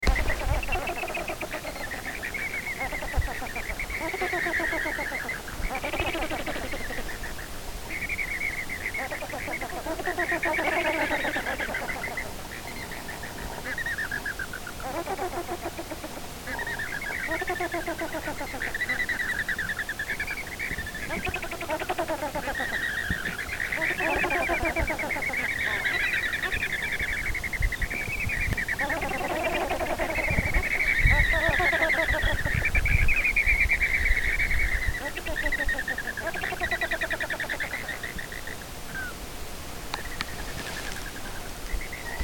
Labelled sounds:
Andean Flamingo (Phoenicoparrus andinus)
- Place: Chile Laguna Salada (Peine), Atacama Salt 3.200, Chile
- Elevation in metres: 3
- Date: 2010-03-22